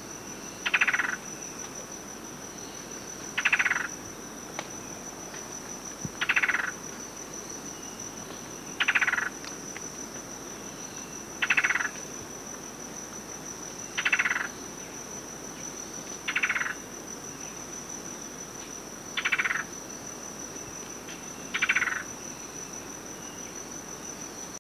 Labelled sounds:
Slaty Spinetail (Synallaxis brachyura)
- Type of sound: song